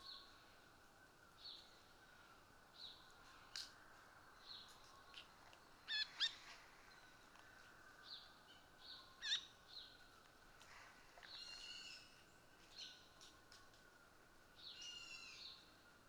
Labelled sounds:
Black Bulbul (Hypsipetes leucocephalus)